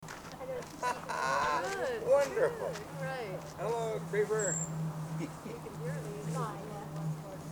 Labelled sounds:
Brown Creeper (Certhia americana)
- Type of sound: call
- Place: Teller Farms, Boulder County, Colorado, United States
- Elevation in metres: 1600
- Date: 2014-11-28 15:46
- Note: Human voices are audible in this unedited cut. A birder can be heard to express his delight at seeing this cryptic bird; then, as if in response to the birder, the Brown Creeper gives its wavering, high-pitched call. Compare this with Xeno-Canto recording #204418